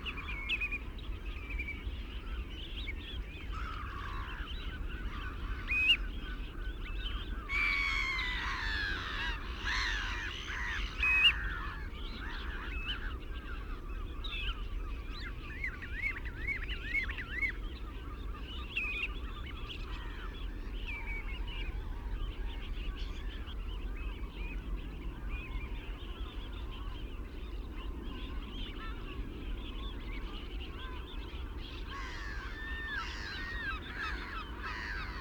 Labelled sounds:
Black-headed Gull (Chroicocephalus ridibundus)
- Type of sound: call